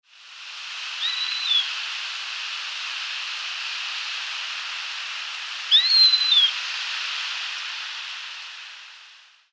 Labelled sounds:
White-throated Hawk (Buteo albigula)
- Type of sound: song
- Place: PN Nahuel Huapi-Cerro Tronador, Rio Negro, Argentina
- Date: 2002-08-02